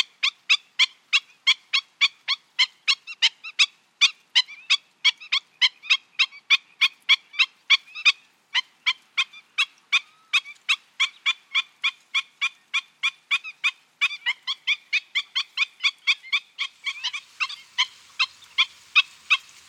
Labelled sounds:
Black-winged Stilt (Himantopus himantopus)
- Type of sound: call